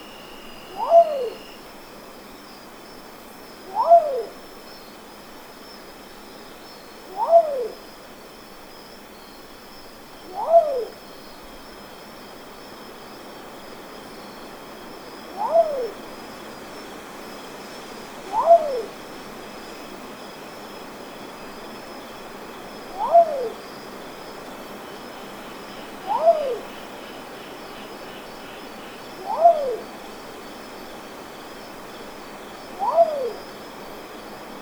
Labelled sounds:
Long-tailed Potoo (Nyctibius aethereus)
- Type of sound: canto